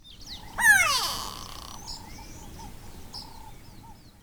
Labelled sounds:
Grey Go-away-bird (Crinifer concolor)
- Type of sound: call
- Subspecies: molybdophanes
- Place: Masuku Lodge, Choma, Southern, Zambia
- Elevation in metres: 1200
- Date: 2013-03-05 12:30